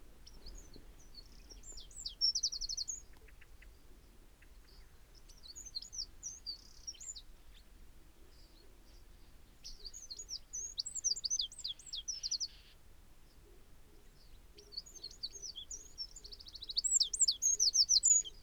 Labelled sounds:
Eurasian Wren (Troglodytes troglodytes)
- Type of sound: song
- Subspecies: troglodytes
- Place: Ryedale District (near West Lutton), North Yorkshire, England, United Kingdom
- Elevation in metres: 100
- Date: 2022-01-23 09:04